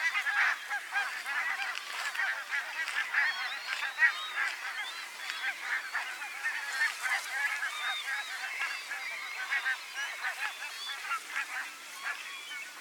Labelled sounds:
Barnacle Goose (Branta leucopsis)
- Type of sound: flight call
- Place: Arrondissement de Cherbourg (near Sainte-Marie-du-Mont), Manche, Normandy, France
- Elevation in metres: 0
- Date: 2021-12-12 11:30